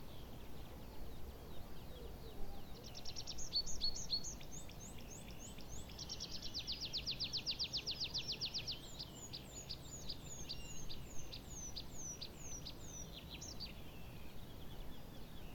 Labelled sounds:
Tree Pipit (Anthus trivialis)
- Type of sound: song